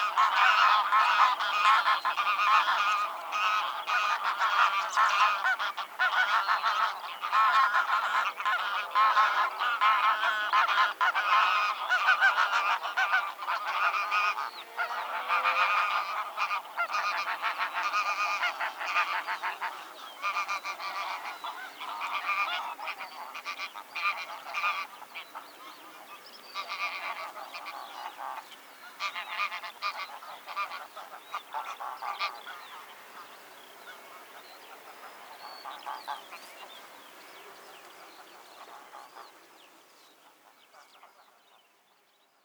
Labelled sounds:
Greylag Goose (Anser anser)